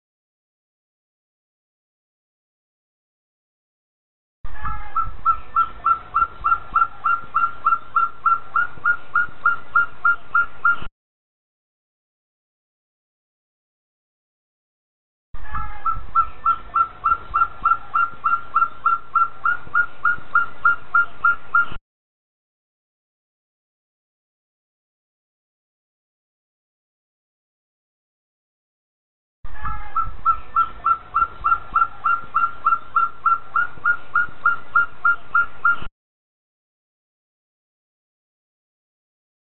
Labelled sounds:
Ferruginous Pygmy Owl (Glaucidium brasilianum)
- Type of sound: song